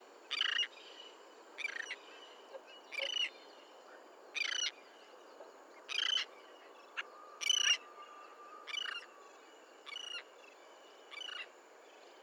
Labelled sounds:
Royal Tern (Thalasseus maximus)
- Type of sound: call, flight call
- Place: Barra De Navidad, Santa María Colotepec, Oaxaca, Mexico
- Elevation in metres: 0
- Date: 2022-08-09 20:15